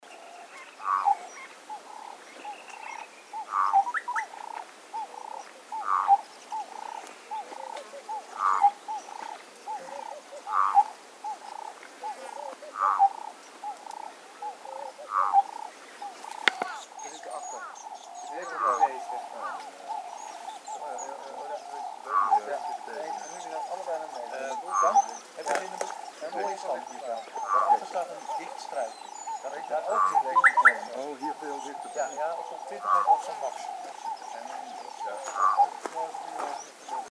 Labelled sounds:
Slate-colored Boubou (Laniarius funebris)
- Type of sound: call
- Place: Borena, Oromia, Ethiopia
- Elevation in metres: 1600
- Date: 2015-01-18 17:44